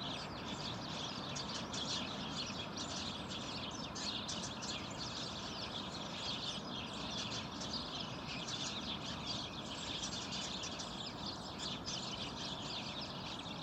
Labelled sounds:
House Sparrow (Passer domesticus)
- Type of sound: song